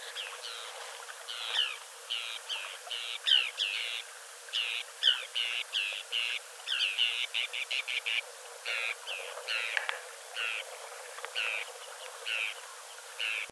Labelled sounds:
Forster's Tern (Sterna forsteri)
- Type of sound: call